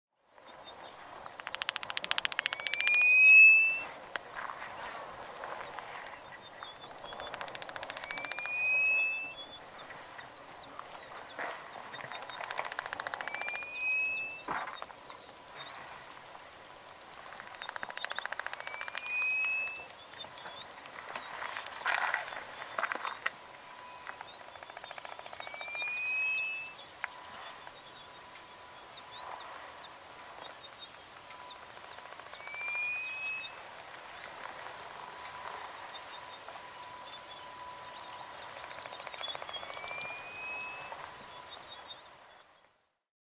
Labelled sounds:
Eastern Clapper Lark (Mirafra fasciolata)
- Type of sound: display flight
- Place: Wakkerstroom area, Kwazulu-Natal, South Africa
- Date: 2014-11-06 10:00